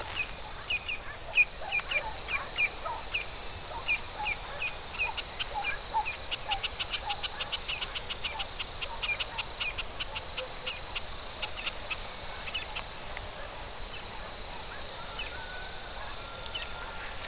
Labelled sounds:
Campo Flicker (Colaptes campestris)
- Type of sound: ID certainty 100%. (Archiv. tape 334 side B track 12 seq. A)